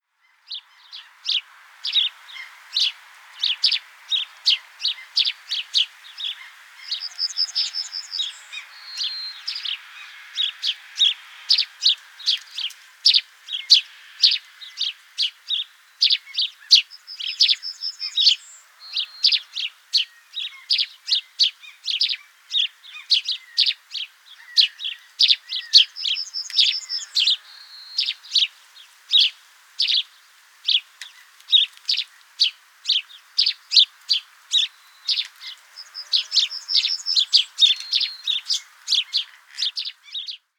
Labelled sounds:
Eurasian Tree Sparrow (Passer montanus)
- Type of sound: song
- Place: Staupshaugen, Levanger, Nord-Trøndelag, Norway
- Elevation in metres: 20
- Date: 2015-05-15 12:00
- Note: Maybe some House Sparrows hidden in the flock